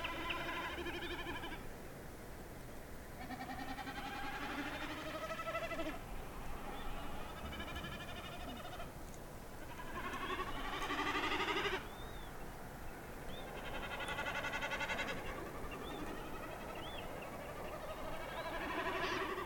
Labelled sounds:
Common Snipe (Gallinago gallinago)